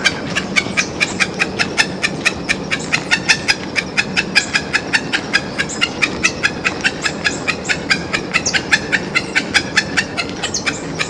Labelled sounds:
Grey-cowled Wood Rail (Aramides cajaneus)
- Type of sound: call